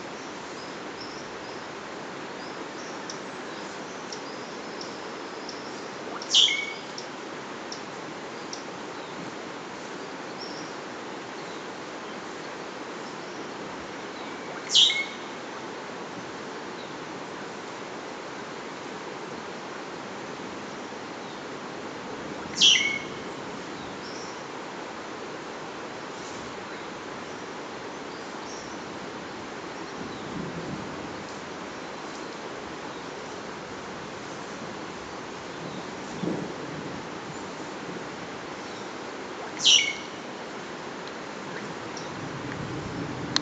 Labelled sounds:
Russet-backed Oropendola (Psarocolius angustifrons)
- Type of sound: song